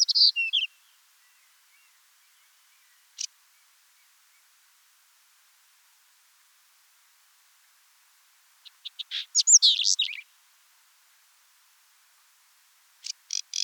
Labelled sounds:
Whinchat (Saxicola rubetra)
- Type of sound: song